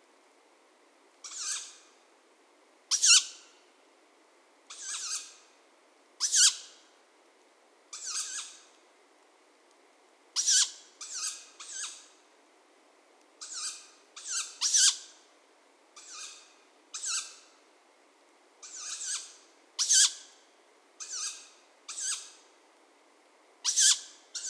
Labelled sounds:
Tawny Owl (Strix aluco)
- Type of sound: begging call